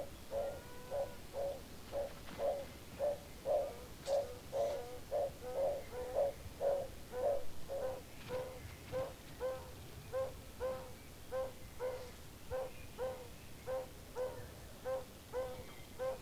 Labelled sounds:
Narina Trogon (Apaloderma narina)